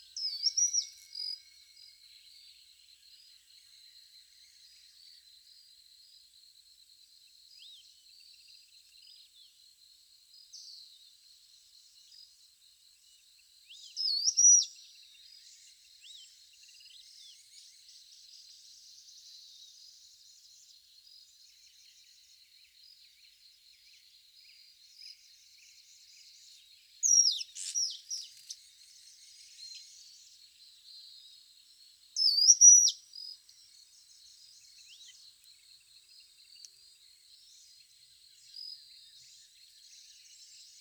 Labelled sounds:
Greenish Elaenia (Myiopagis viridicata)
- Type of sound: song